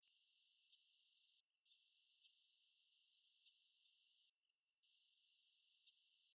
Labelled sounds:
Chipping Sparrow (Spizella passerina)
- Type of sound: call
- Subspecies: mexicana
- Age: adult
- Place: Volcán El Pino, Mexico
- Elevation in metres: 2700
- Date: 2021-10-02 07:30